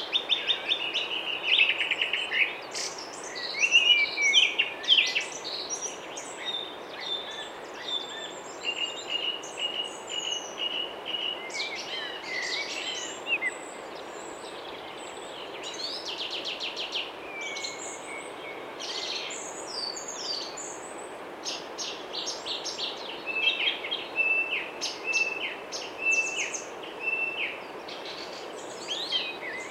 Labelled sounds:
Song Thrush (Turdus philomelos)